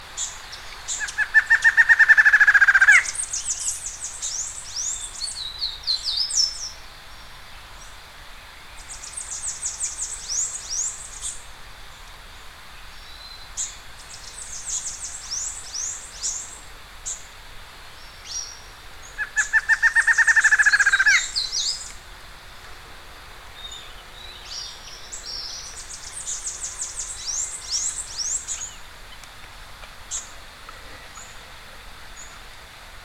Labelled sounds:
Chestnut-backed Antshrike (Thamnophilus palliatus)
- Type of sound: song
- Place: Carmo road, Rio de Janeiro, Brazil
- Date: 2004-07-28 09:30
- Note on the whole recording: ID certainty 90%. (Archiv. tape 325 side B track 9 seq. A)